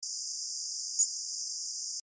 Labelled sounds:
European Robin (Erithacus rubecula)
- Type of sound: flight call
- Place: Lommel, Limburg, Vlaanderen, Belgium
- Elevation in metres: 10
- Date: 2018-09-20 05:53